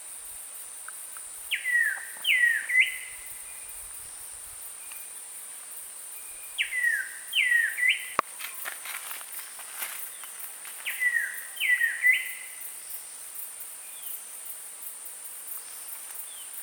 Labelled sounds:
African Emerald Cuckoo (Chrysococcyx cupreus)
- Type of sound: song